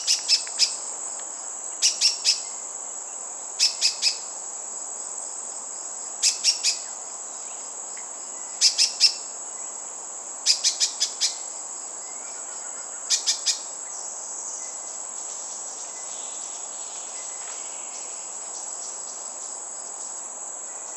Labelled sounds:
Little Spiderhunter (Arachnothera longirostra)
- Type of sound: call
- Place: Dairy Farm Nature Park, Singapore
- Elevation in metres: 60
- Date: 2020-11-17 07:48